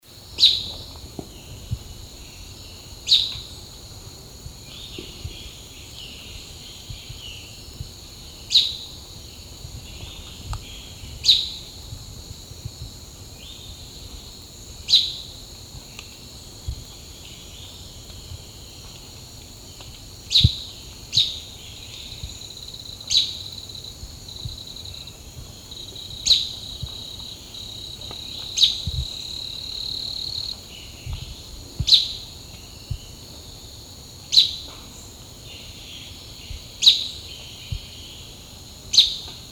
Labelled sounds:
Black-faced Antbird (Myrmoborus myotherinus)
- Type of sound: call
- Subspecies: elegans
- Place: Napo: El Para, E of Archidona, Ecuador
- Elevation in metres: 810
- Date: 2002-07-23 10:10